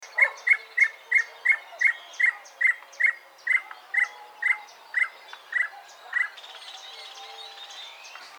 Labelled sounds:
Lesser Ground Cuckoo (Morococcyx erythropygus)
- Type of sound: song
- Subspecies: mexicanus
- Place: Bahía la Ventosa, Salina Cruz, Oaxaca, Mexico
- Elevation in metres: 10
- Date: 2015-03-23 17:22